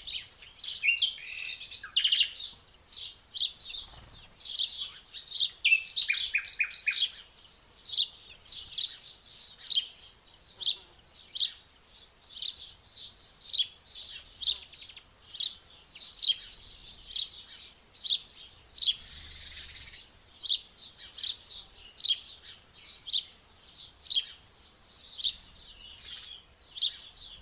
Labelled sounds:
House Sparrow (Passer domesticus)